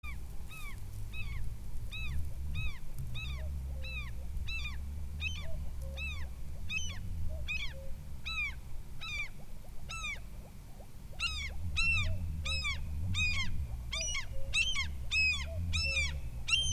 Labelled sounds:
Common Gull (Larus canus)
- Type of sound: flight call
- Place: Purovsky District, Yamalo-Nenets Autonomous Okrug, Russian Federation
- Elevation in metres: 110
- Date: 2018-06-09 23:00